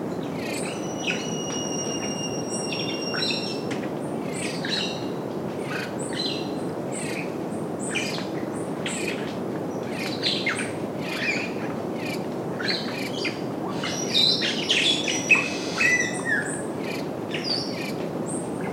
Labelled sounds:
Red-bellied Grackle (Hypopyrrhus pyrohypogaster)